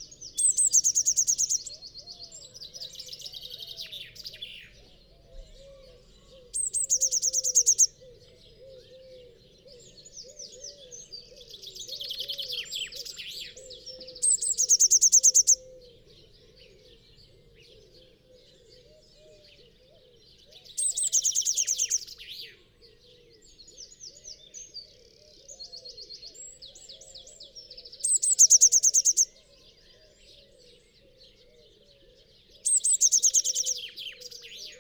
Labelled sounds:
Eurasian Blue Tit (Cyanistes caeruleus)
- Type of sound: song